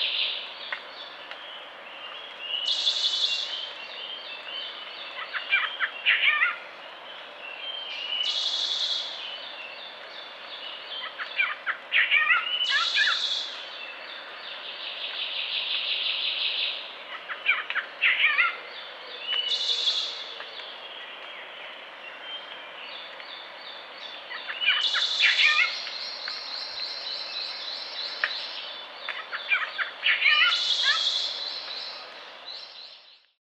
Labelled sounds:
Mountain Greenbul (Arizelocichla nigriceps)
- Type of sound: song